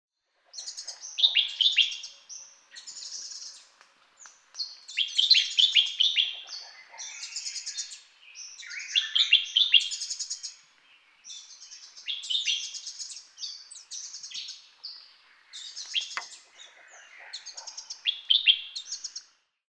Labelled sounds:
Brown-headed Apalis (Apalis alticola)
- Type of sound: song
- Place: Mutinondo Wilderness area, Northern Province, Zambia
- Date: 2016-09-14 06:30